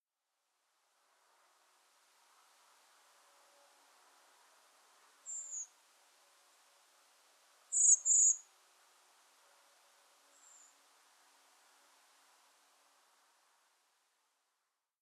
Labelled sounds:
Common Blackbird (Turdus merula)
- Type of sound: flight call
- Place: Arnhem, Arnhem, Gelderland, Netherlands
- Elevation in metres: 10
- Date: 2017-11-02 02:08